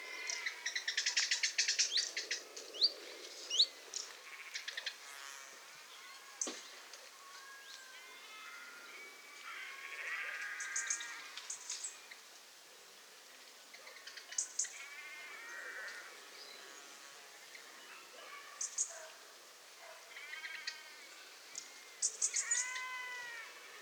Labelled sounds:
Sardinian Warbler (Curruca melanocephala)
- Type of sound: alarm call, call
- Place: Mas Chauvet / ISTRES, France
- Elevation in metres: 30
- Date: 2021-11-21 10:00